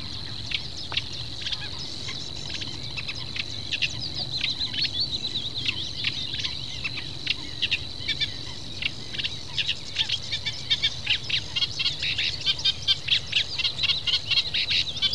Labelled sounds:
Eurasian Reed Warbler (Acrocephalus scirpaceus)
- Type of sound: song